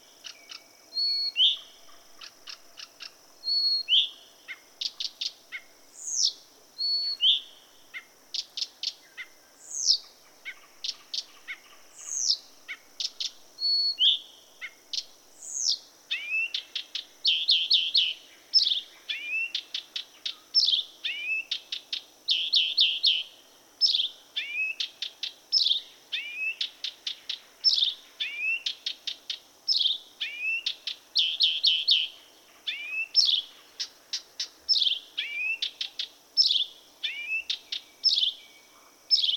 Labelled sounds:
Blyth's Reed Warbler (Acrocephalus dumetorum)